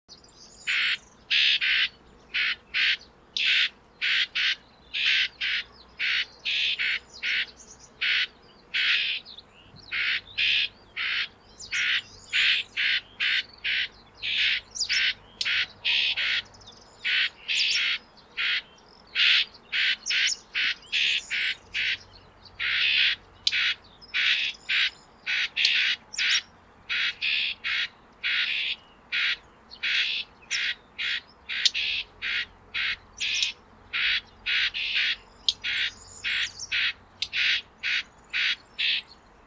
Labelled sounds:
Common Whitethroat (Curruca communis)
- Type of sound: call
- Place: Oder-Spree (near Gosen-Neu Zittau), Brandenburg, Germany
- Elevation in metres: 40
- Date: 2020-06-18 08:44
- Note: most excited part of XC574191